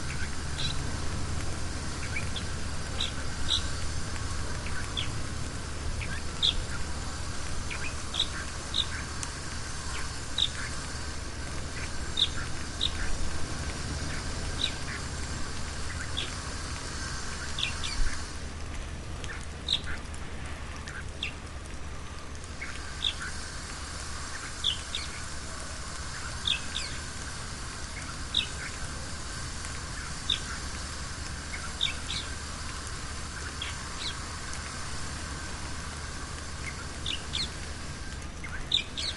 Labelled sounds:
San Cristobal Mockingbird (Mimus melanotis)
- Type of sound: song